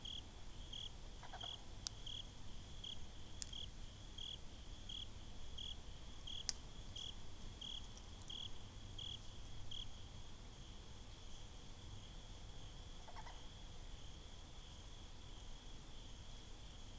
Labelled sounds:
Australian Masked Owl (Tyto novaehollandiae)